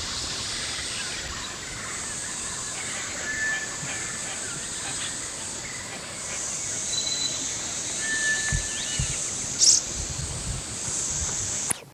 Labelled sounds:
Yellow-bellied Dacnis (Dacnis flaviventer)
- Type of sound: call